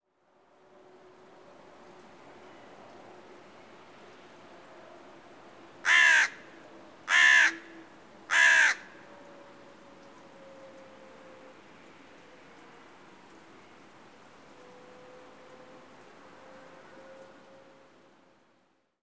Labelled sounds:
Carrion Crow (Corvus corone)
- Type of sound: call
- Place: Gemeinde Schlins (near Schlins), Feldkirch, Vorarlberg, Austria
- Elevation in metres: 550
- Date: 2021-12-13 12:00
- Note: ZOOM H4n Pro (+ Windshield) hidden on the ground next to compost heap, in our garden, edge of forest recording not modified